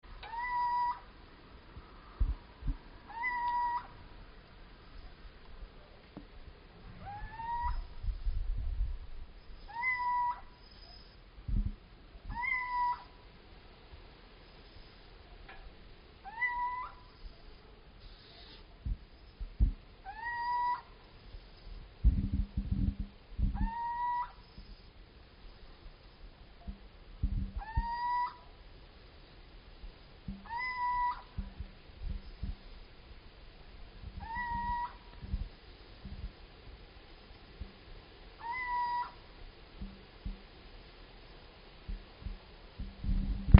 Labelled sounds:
Little Owl (Athene noctua)
- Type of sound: begging call, song
- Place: Gmina Pińczów (near Krzyżanowice Dolne), pińczowski, świętokrzyskie, Poland
- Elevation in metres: 190
- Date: 2018-07-18 22:00
- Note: Juvenile sisses in the background